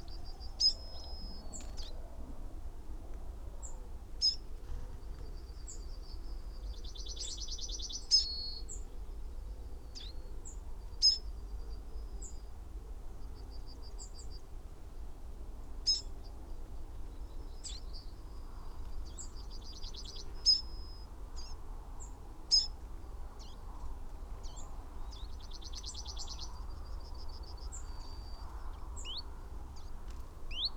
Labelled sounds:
Common Chiffchaff (Phylloscopus collybita)